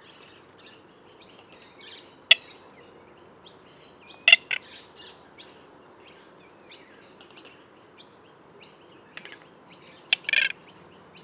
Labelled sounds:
Tasmanian Nativehen (Tribonyx mortierii)
- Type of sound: Call